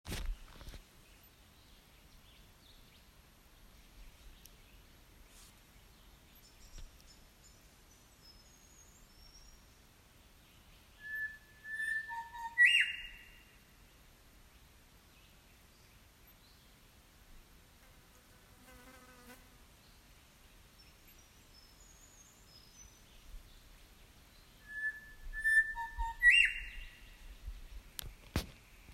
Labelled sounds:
Grey Shrikethrush (Colluricincla harmonica)
- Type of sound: call
- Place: Mount Mee, Moreton Bay Region, Queensland, Australia
- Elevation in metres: 460
- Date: 2023-08-25 11:30
- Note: That little bird (barely bigger than a miner, grey) was VERY curious of me imitating his call, and came closer and closer, calling out (see other files, 4 in all). Very nice interaction! Sorry I am not Australian so not sure about the species, it sounded a bit like a Figbird, yet I only heard a Figbird once so can not say for sure... As soon as someone knowledgeable has 2 minutes to confirm I will update the page. Apologies!